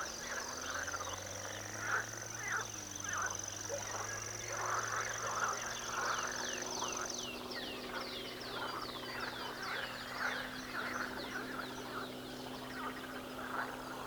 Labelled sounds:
Common Grasshopper Warbler (Locustella naevia)
- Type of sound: song